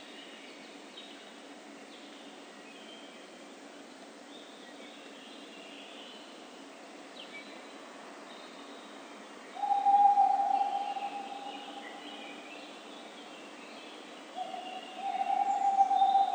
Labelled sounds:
Tawny Owl (Strix aluco)
- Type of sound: song